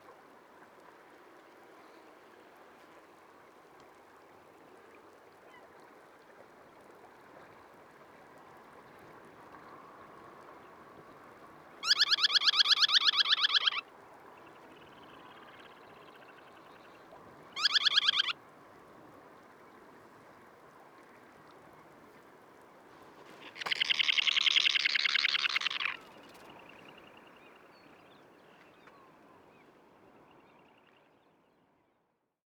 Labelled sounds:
Semipalmated Sandpiper (Calidris pusilla)
- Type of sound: alarm call